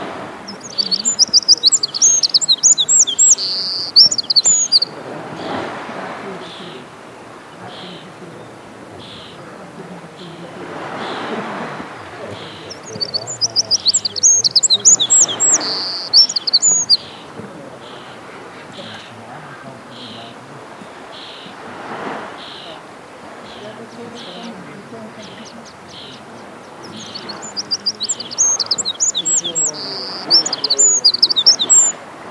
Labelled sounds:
Eurasian Wren (Troglodytes troglodytes)
- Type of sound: song
- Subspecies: fridariensis
- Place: Fair Isle, Shetland Islands, Scotland, United Kingdom
- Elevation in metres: 0
- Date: 2022-05-31 11:00